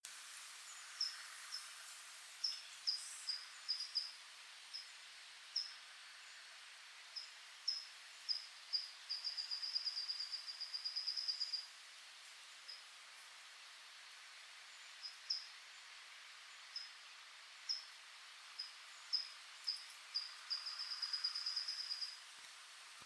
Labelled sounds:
California Towhee (Melozone crissalis)
- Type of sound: song
- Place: Putah Creek Riparian Area, Davis, Yolo Cty, California, United States
- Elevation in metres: 20
- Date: 2017-05-15 18:00